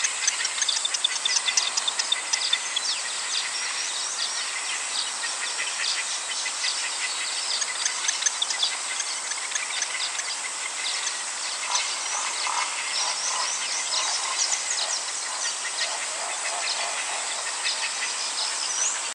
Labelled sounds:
Eastern Golden Weaver (Ploceus subaureus)